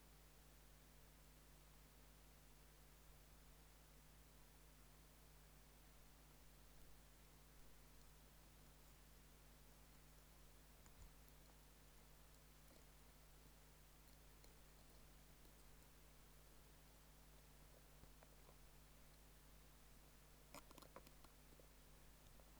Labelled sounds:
Dancona's Marbled Bush-cricket (Eupholidoptera danconai)
- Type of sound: calling song